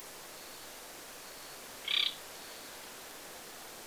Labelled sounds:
Baillon's Crake (Zapornia pusilla)
- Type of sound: nocturnal flight call
- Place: Saint-Vincent-sur-Jard, Vendée, Pays de la Loire, France
- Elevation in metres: 10
- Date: 2021-05-18 00:20
- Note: SM4 Pre-Amp: 26 dB; Gain: 16 dB; High Pass filter: 1 kHz